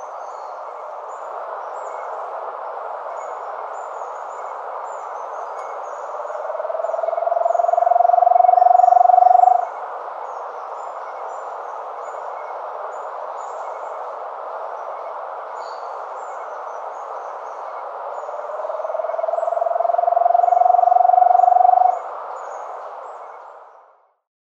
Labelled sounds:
Great Antpitta (Grallaria excelsa)
- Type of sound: song